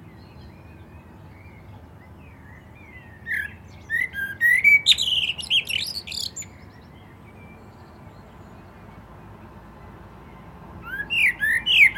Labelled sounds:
Common Blackbird (Turdus merula)
- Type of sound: song